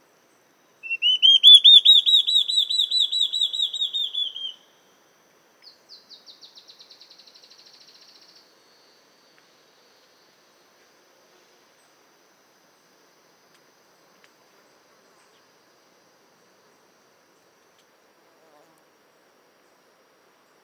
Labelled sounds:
Large-tailed Antshrike (Mackenziaena leachii)
- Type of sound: Song